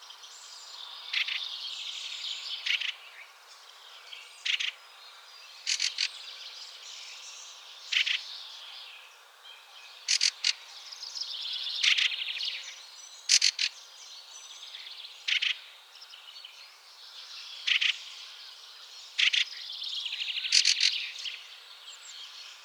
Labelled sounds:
Fieldfare (Turdus pilaris)